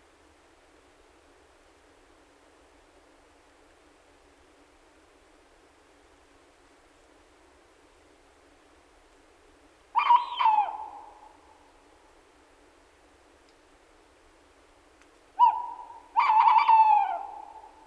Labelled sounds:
Tawny Owl (Strix aluco)
- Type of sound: song